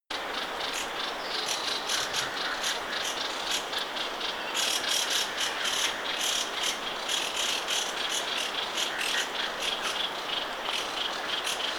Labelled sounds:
Tanzanian Illadopsis (Illadopsis distans)
- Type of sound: call
- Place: Bezo_camp_site_Kimbola-general-area_ past UbiriVillage_South_Ukingu_(aka_Nguru)_Tanzania, Tanzania
- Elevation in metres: 960
- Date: 2021-09-04 07:58
- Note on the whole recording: We assumed these were juveniles in a roost. Same roost as XC736653